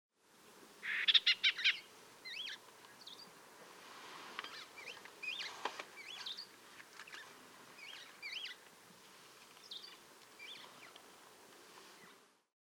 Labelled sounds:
Tractrac Chat (Emarginata tractrac)
- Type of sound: call
- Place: Visrivier Oumuur, Northern Cape, South Africa
- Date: 2017-09-21 13:00